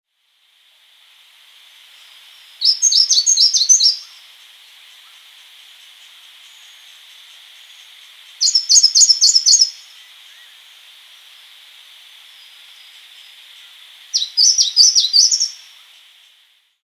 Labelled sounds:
Grey-cheeked Warbler (Phylloscopus poliogenys)
- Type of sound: song
- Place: Bhutan Deothang, Bhutan
- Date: 1997-04-24